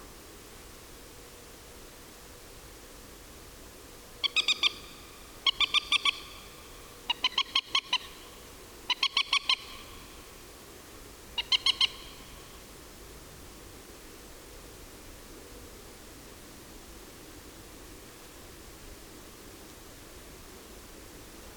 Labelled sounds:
Common Moorhen (Gallinula chloropus)
- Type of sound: flight call, nocturnal flight call
- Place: Tjele, Viborg Municipality, Central Denmark Region, Denmark
- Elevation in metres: 10
- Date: 2022-06-24 03:00